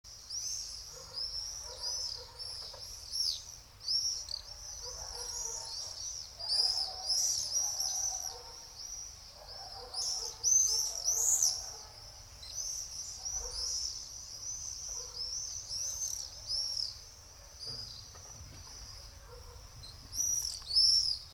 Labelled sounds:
Common Swift (Apus apus)
- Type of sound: flight call
- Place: linares de la sierra, huelva, andalucía, Spain
- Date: 2017-05-01